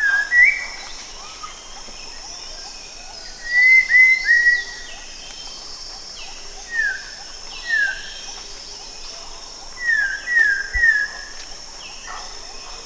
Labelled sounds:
Rufous-tailed Shama (Copsychus pyrropygus)
- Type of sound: song